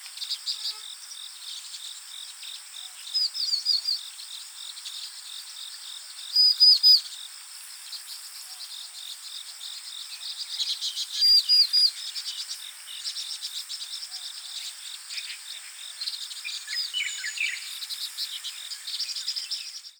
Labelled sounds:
Vinous-throated Parrotbill (Sinosuthora webbiana)
- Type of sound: call, song
- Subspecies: webbiana
- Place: Yancheng Shi, Jiangsu Sheng, China
- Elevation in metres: 0
- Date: 2019-09-29 08:00